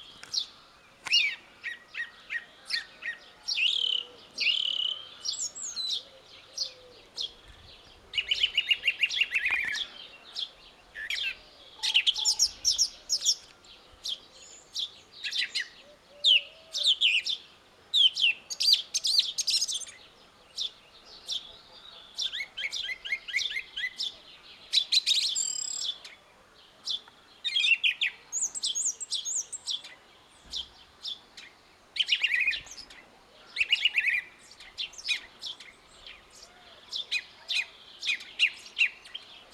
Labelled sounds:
Song Thrush (Turdus philomelos)
- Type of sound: song